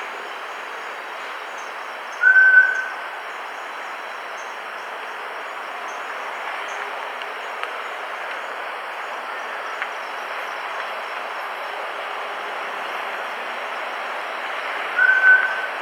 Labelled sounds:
Sulawesi Scops Owl (Otus manadensis)
- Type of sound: song